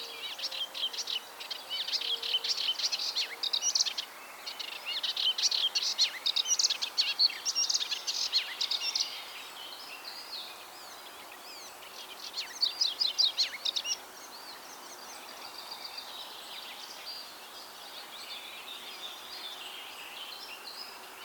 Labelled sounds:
Melodious Warbler (Hippolais polyglotta)
- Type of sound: song
- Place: Brecht, Antwerpen, Vlaanderen, Belgium
- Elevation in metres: 20
- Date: 2018-05-27 07:00